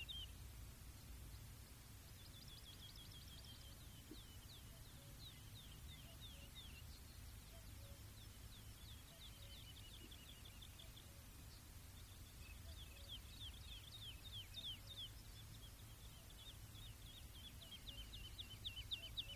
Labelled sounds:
Woodlark (Lullula arborea)
- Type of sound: song